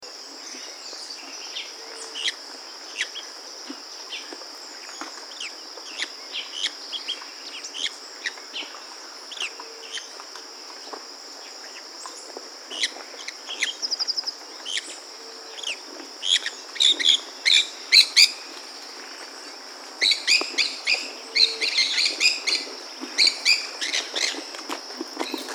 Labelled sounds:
Maroon-tailed Parakeet (Pyrrhura melanura)
- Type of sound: call, flight call
- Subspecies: pacifica
- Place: Reserva Mangaloma, Pichincha, Ecuador
- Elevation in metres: 850
- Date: 2014-07-06 08:00